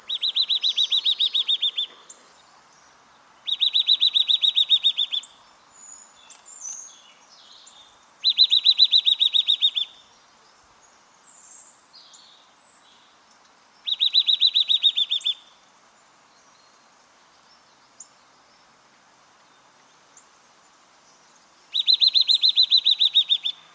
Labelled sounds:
Eurasian Nuthatch (Sitta europaea)
- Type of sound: call
- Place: Monte do Sameiro, Braga, Portugal
- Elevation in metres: 500
- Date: 2024-03-19 10:32